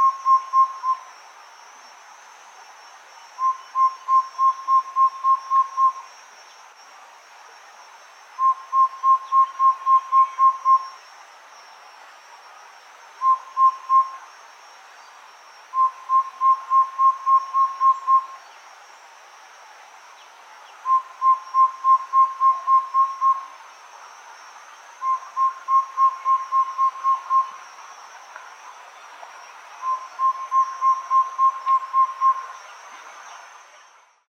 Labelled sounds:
White-spotted Flufftail (Sarothrura pulchra)
- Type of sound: song